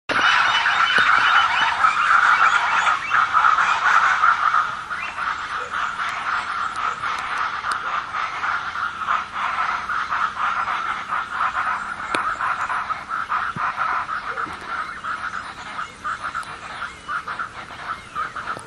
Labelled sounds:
Colombian Chachalaca (Ortalis columbiana)
- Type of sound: call
- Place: Yumbo, Valle Del Cauca, Colombia
- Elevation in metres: 1300
- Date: 2014-05-22 09:00